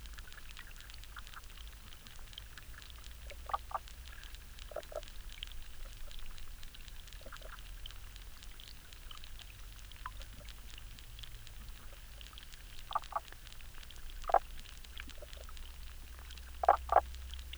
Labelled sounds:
Common Spadefoot (Pelobates fuscus)
- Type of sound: advertisement call